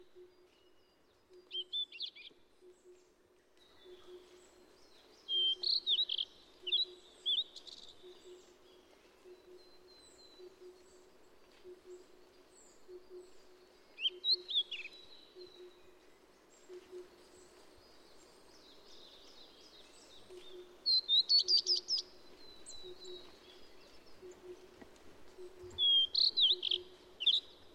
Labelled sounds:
Blue-and-white Flycatcher (Cyanoptila cyanomelana)
- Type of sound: song
- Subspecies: cyanomelana
- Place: Central Hokkaido, Japan
- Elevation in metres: 300
- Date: 2011-06-07 06:30
- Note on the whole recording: Includes strophe illustrated in Figure 4b of Leader and Carey, Forktail 28 (2012): 121-128